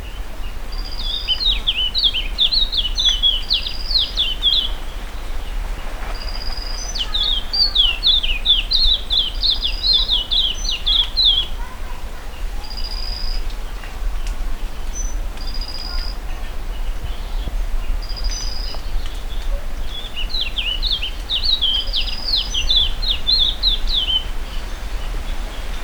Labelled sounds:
Malagasy White-eye (Zosterops maderaspatanus)
- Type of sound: song